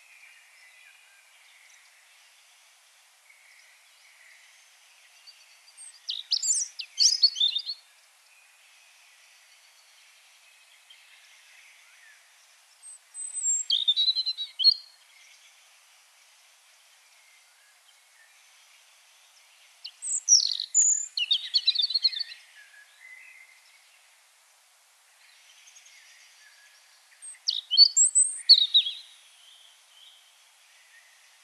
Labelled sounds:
European Robin (Erithacus rubecula)
- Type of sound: song